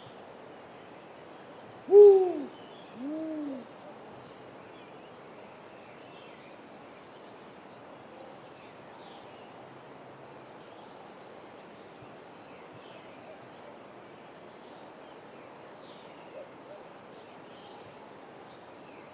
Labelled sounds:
Spotted Eagle-Owl (Bubo africanus)
- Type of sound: call